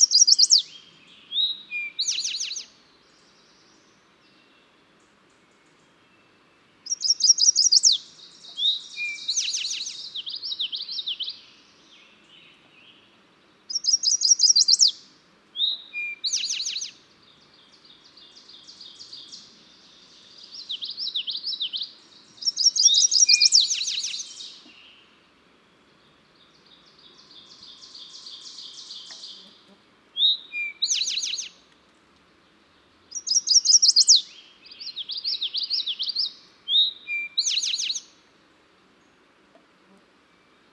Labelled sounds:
Chestnut-sided Warbler (Setophaga pensylvanica)
- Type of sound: song